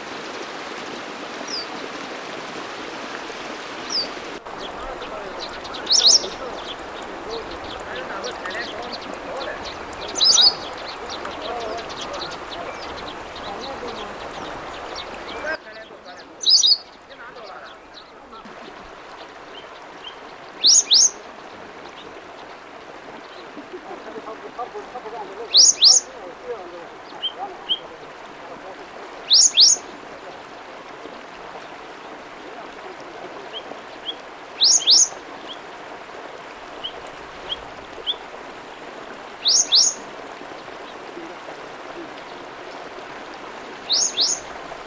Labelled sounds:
White Wagtail (Motacilla alba)
- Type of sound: call